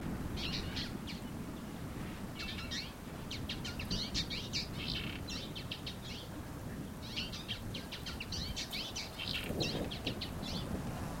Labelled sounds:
Twite (Linaria flavirostris)
- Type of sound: call
- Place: Bayandalai, Ömnögovi, Mongolia
- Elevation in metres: 2100
- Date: 2017-05-21 09:00